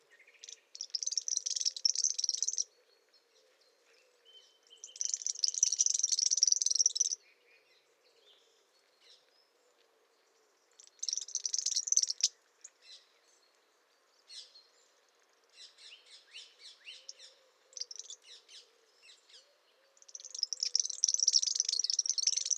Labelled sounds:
Common Grasshopper Warbler (Locustella naevia)
- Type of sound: subsong
- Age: juvenile
- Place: Gif-sur-Yvette, Essonne, Île-de-France, France
- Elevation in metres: 70
- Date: 2020-07-26 06:00